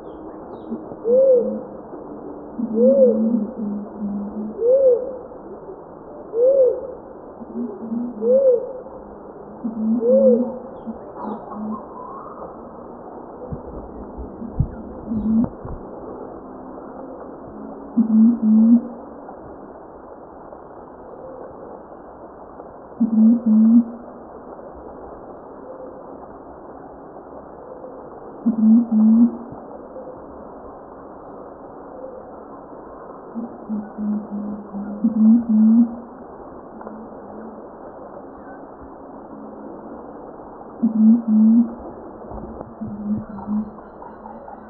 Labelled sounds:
Dark-backed Imperial Pigeon (Ducula lacernulata)
- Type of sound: song